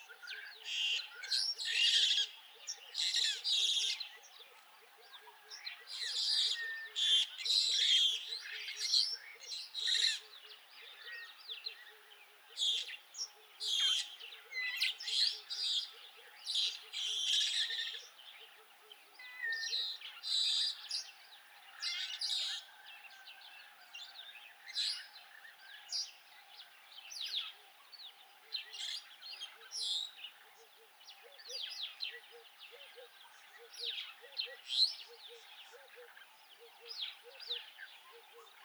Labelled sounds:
Senegal Parrot (Poicephalus senegalus)
- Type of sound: call